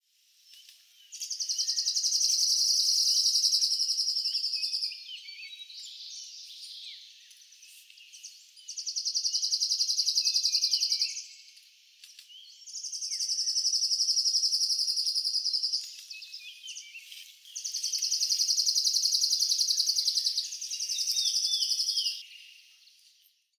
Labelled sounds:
Beautiful Nuthatch (Sitta formosa)
- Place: Yongkola, Bhutan
- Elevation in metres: 1900
- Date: 2023-03-30 08:30